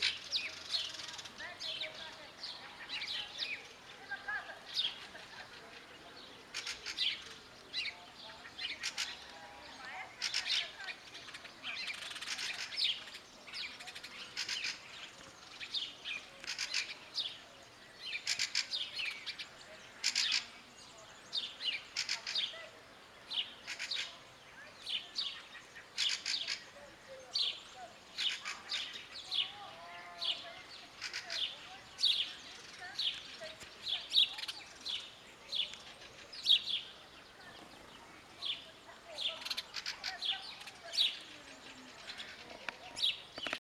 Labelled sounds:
Fieldfare (Turdus pilaris)
- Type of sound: song